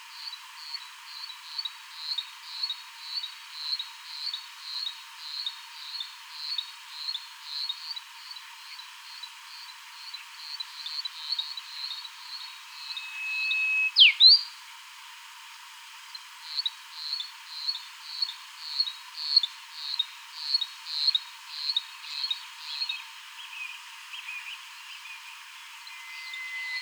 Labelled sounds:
Russet Bush Warbler (Locustella mandelli)
- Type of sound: song